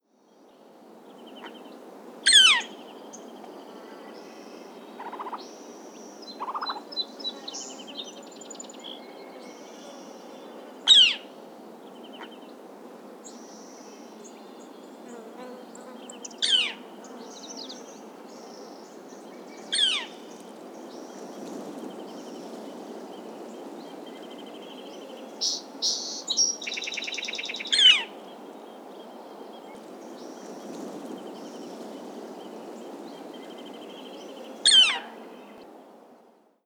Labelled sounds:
Northern Flicker (Colaptes auratus)
- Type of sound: call
- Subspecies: cafer
- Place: Los Osos, Montana de Oro State Park, Coon Creek Trail, California, United States
- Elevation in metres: 50
- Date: 2020-05-21 9:19